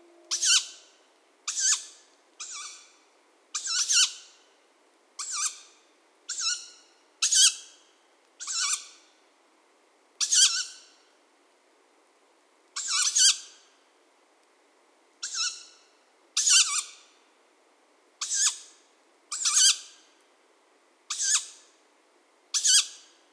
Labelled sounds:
Tawny Owl (Strix aluco)
- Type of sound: begging call